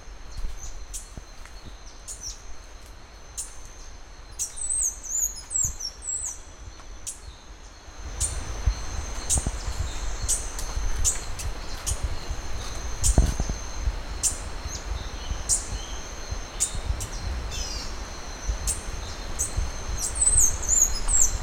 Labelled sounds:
Orange-billed Sparrow (Arremon aurantiirostris)
- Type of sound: song